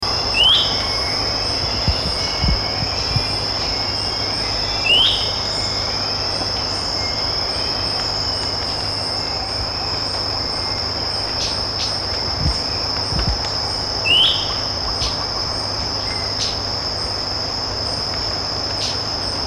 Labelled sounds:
Horsfield's Babbler (Malacocincla sepiaria)
- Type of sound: call
- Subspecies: harterti
- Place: near Borneo Rainforest Lodge, Danum Valley, Sabah, Malaysia
- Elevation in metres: 180
- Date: 1996-12-24 09:30